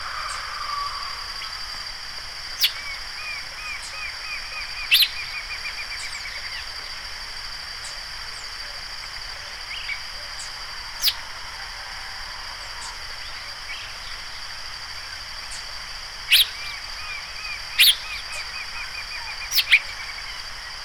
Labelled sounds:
Rufous-capped Antshrike (Thamnophilus ruficapillus)